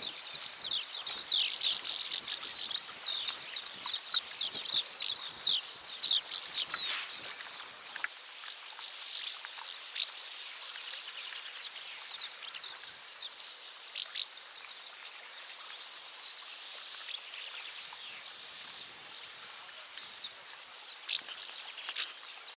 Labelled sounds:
Common House Martin (Delichon urbicum)